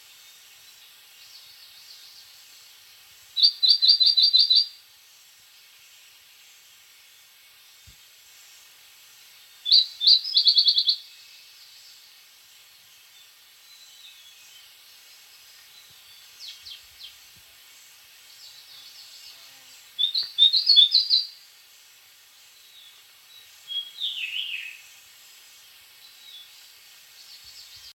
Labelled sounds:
White-spectacled Warbler (Phylloscopus intermedius)
- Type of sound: song